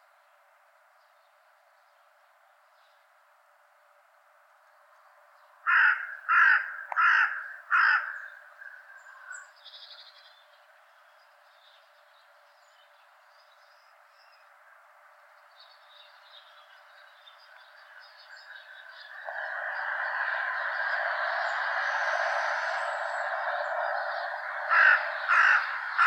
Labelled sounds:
Carrion Crow (Corvus corone)
- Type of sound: call